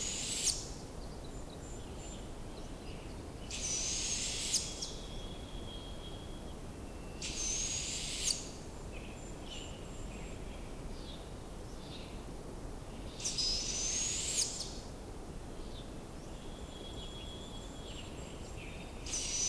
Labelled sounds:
Barred Owl (Strix varia)
- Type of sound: begging call